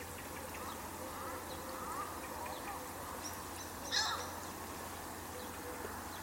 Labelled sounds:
Audouin's Gull (Ichthyaetus audouinii)
- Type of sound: call
- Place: PN Ria Formosa--Quinta do Lago--Salinas, Portugal
- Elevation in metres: 0
- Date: 2022-08-26 06:33